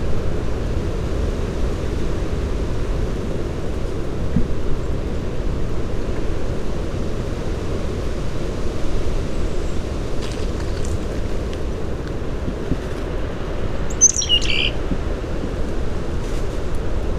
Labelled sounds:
Carolina Chickadee (Poecile carolinensis)